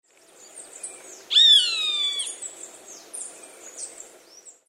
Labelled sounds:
Roadside Hawk (Rupornis magnirostris)
- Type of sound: call
- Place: PRN Barbas-Bremen // Circuito Turistico Sur Oriente, Pereira, Risaralda, Colombia
- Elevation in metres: 2000
- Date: 2018-11-16 11:30